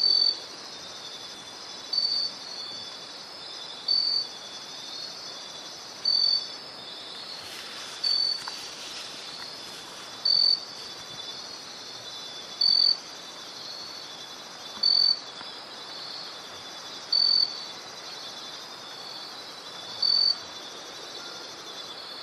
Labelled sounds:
Band-bellied Owl (Pulsatrix melanota)
- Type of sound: song